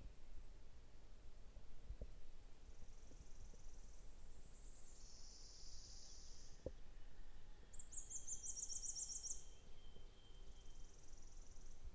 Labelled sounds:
Wood Warbler (Phylloscopus sibilatrix)